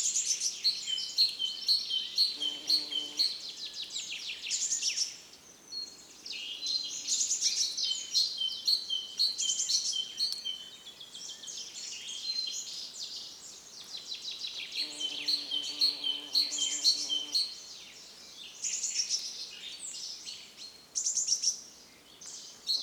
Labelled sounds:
Great Tit (Parus major)
- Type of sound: song